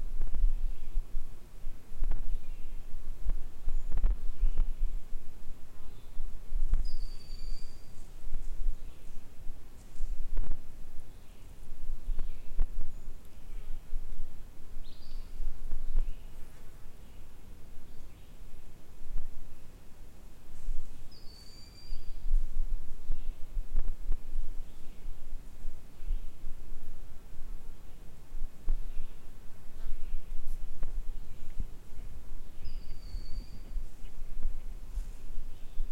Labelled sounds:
Broad-winged Hawk (Buteo platypterus)
- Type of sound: call